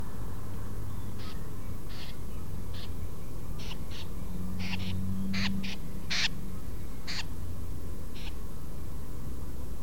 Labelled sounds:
Common Snipe (Gallinago gallinago)
- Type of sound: flight call, nocturnal flight call
- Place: Great Britain (near Hunmanby), North Yorkshire, England, United Kingdom
- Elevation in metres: 60
- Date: 2022-03-07 05:05